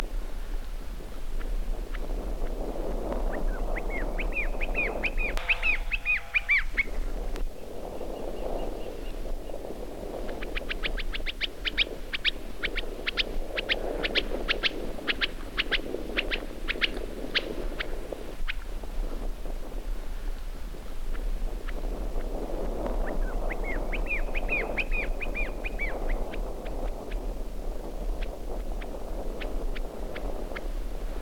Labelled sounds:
Jameson's Snipe (Gallinago jamesoni)
- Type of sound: song
- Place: Manu Andean Slope, Cuzco, Peru
- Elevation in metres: 1000
- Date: 1995-06-27 05:45
- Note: ID certainty 100%. (Archiv. tape 30 side A track 1 seq. A)